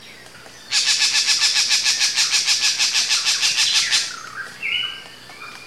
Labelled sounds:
Green Jay (Cyanocorax luxuosus)
- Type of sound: call
- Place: Rancho El Cielo, Tamaulipas 1000 -, Mexico
- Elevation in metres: 1500
- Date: 2000-06-04 11:00